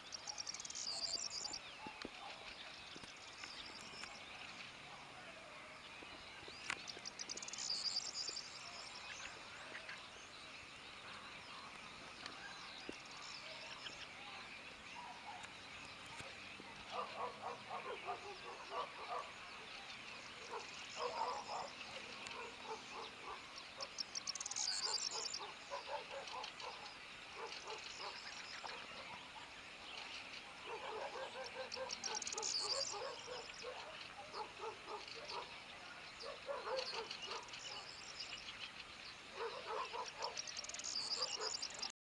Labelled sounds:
Corn Bunting (Emberiza calandra)